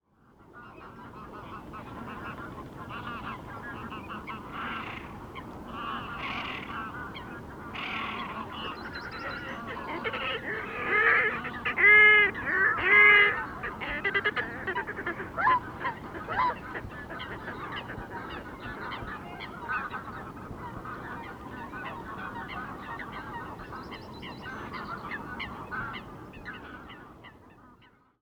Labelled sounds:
Red-necked Grebe (Podiceps grisegena)
- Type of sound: call, song
- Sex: female, male
- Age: adult
- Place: Angarnsjöängen, Vallentuna Municipality, Stockholms län, Sweden
- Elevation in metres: 10
- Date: 2023-04-29 10:00
- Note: Pair on breeding territory